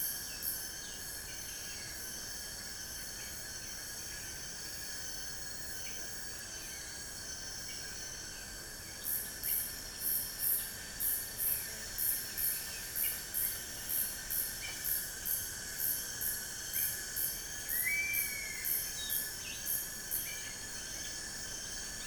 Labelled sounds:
Magnificent Sunbird (Aethopyga magnifica)
- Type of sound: call